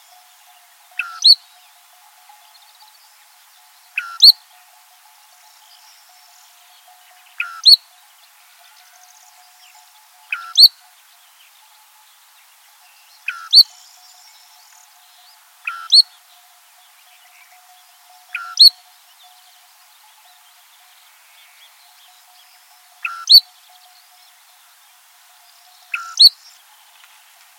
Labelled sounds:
Iberian Grey Shrike (Lanius meridionalis)
- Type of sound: call